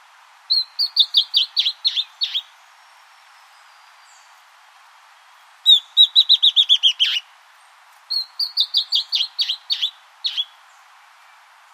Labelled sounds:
Bertoni's Antbird (Drymophila rubricollis)
- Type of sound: song
- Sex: female, male
- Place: Serra dos Orgaos National Park. Teresopolis, Brazil
- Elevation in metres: 1400
- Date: 2015-11-03 14:05